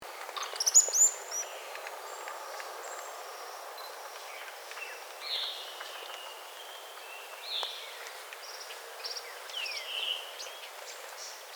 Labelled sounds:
Ecuadorian Piculet (Picumnus sclateri)
- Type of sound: song
- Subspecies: sclateri
- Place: Jorupe reserve, east of Macará, Loja, Ecuador
- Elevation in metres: 600
- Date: 2007-12-19 15:30